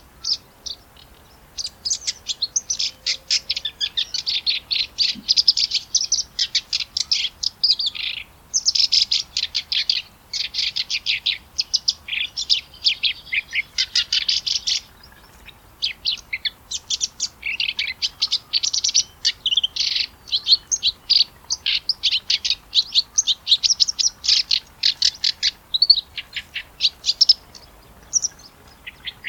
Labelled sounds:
Black-browed Reed Warbler (Acrocephalus bistrigiceps)
- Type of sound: song